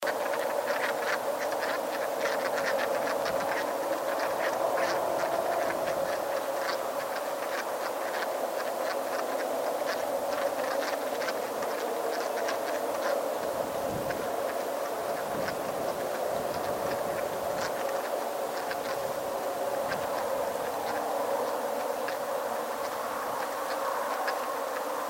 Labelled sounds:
Brant Goose (Branta bernicla)
- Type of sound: call
- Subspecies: hrota
- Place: Floyd Bennett Field, Brooklyn, New York, United States
- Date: 2013-12-28 15:20
- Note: A flock of about 30 or 40 Brant Geese with a few Canada Geese mixed in, slightly irritated by our presence. Eventually took off after end of recording